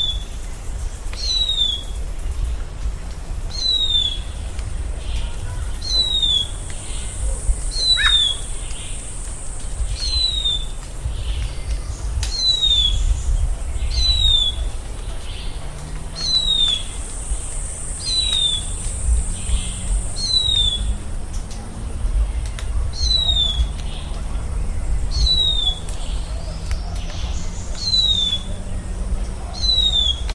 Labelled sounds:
Unicolored Antwren (Myrmotherula unicolor)